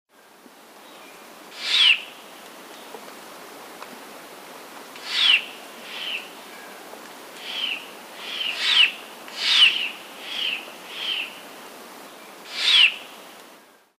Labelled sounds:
Turquoise Jay (Cyanolyca turcosa)
- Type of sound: call
- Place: Pichincha: Tandayapa ridge 3 km SSW Tandayapa, Ecuador
- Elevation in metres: 2100